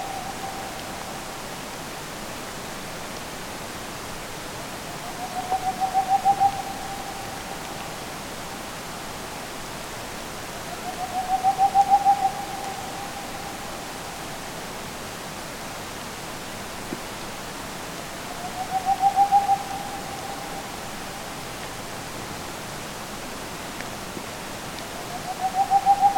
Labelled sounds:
Boreal Owl (Aegolius funereus)
- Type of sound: song